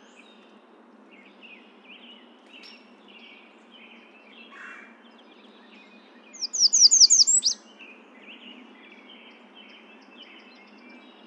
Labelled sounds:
American Redstart (Setophaga ruticilla)
- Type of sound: song